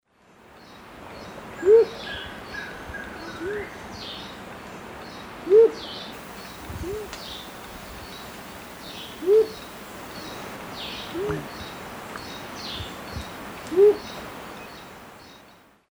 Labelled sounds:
Whooping Motmot (Momotus subrufescens)
- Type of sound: song
- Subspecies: argenticinctus
- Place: El Oro: below Guaiquichuma, Ecuador
- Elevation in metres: 750